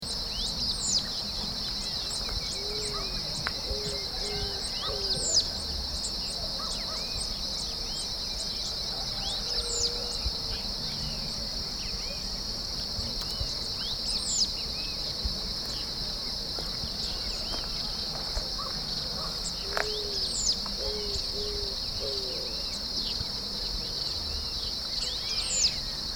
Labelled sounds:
Pampa Finch (Embernagra platensis)
- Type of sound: song
- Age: adult
- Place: Santa Terezinha de Itaipu, Santa Terezinha de Itaipu, Paraná, Brazil
- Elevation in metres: 280
- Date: 2020-08-01 18:13